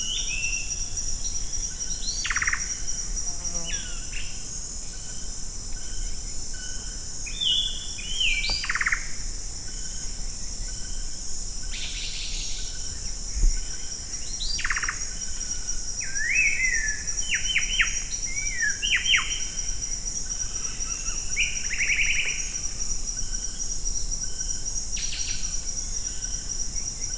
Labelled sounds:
Lawrence's Thrush (Turdus lawrencii)
- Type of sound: song